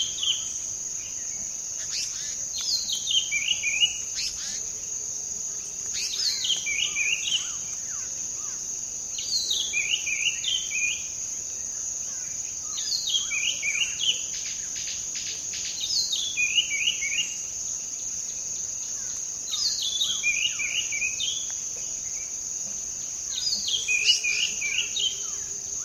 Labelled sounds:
White-browed Scrub Robin (Cercotrichas leucophrys)
- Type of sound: song